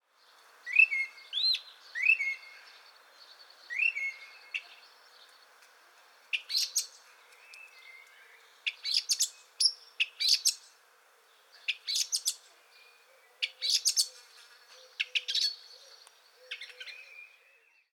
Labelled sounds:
Eurasian Blackcap (Sylvia atricapilla)
- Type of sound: song
- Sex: male
- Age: adult
- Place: Panazol, Haute-Vienne, Nouvelle-Aquitaine, France
- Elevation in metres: 300
- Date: 2020-04-18 12:17